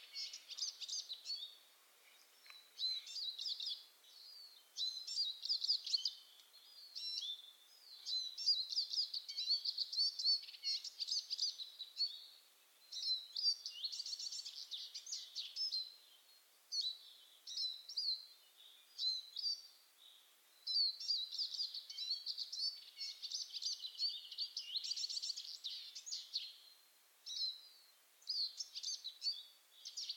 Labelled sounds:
Eurasian Siskin (Spinus spinus)
- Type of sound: song